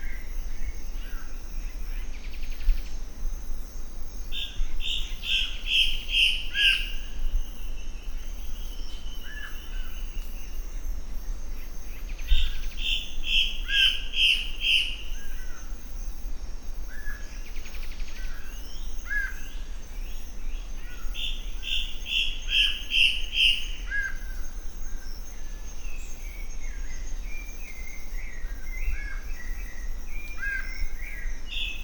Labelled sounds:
Black-billed Scythebill (Campylorhamphus falcularius)